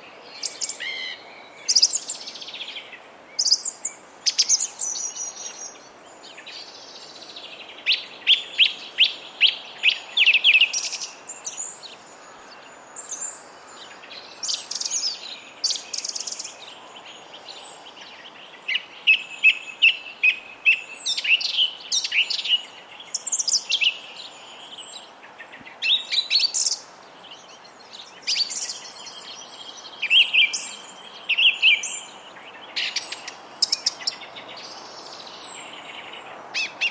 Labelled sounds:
Song Thrush (Turdus philomelos)
- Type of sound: song